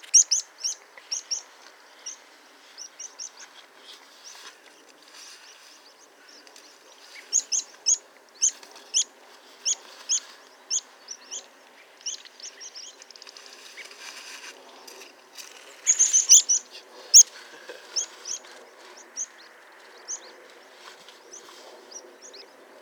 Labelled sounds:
Water Pipit (Anthus spinoletta)